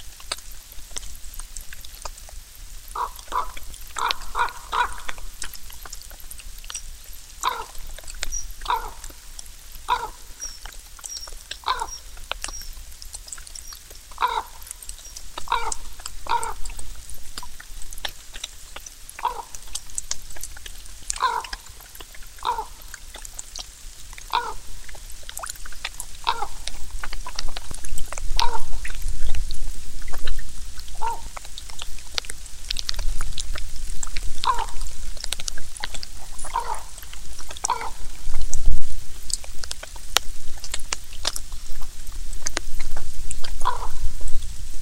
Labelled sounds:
Northern Raven (Corvus corax)
- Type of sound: call